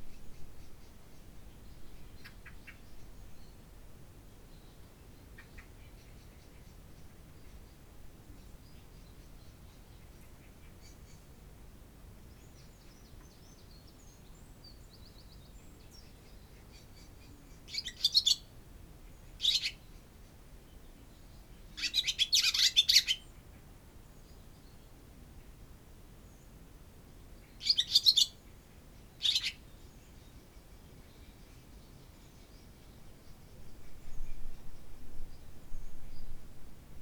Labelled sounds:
Barn Swallow (Hirundo rustica)
- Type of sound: call